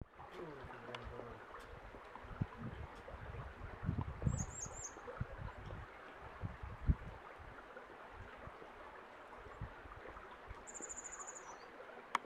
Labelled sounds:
Grey Wagtail (Motacilla cinerea)
- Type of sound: song
- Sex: male
- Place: Ciocănești, Comuna Ciocănești, Județul Suceava, Romania
- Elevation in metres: 900
- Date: 2017-04-02 17:00
- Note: Male bird singing 7m away from the camera, near a water stream, close to the village